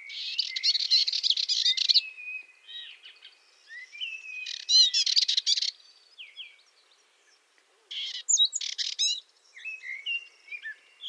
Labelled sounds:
Dartford Warbler (Curruca undata)
- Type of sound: song